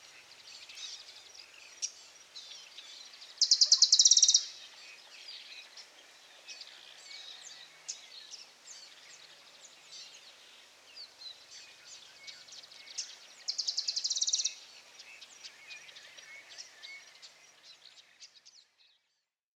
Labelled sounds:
White-bellied Sunbird (Cinnyris talatala)